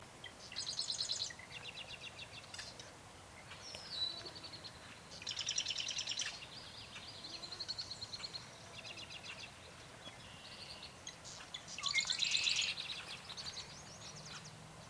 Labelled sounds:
Marsh Wren (Cistothorus palustris)
- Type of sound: song
- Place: Douro-Dummer (near Harcourt), Peterborough County, Ontario, Canada
- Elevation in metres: 240
- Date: 2015-06-04 08:00
- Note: Calling from cattails. Lots of birds in background but best recording I have so far